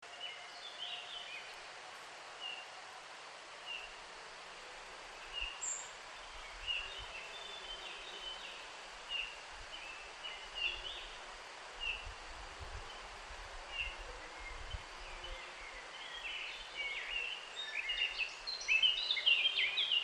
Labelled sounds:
Eurasian Bullfinch (Pyrrhula pyrrhula)
- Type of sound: call
- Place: Monte de Santa Luzia, Viana do Castelo, Portugal
- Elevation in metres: 200
- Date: 2015-06-21 09:33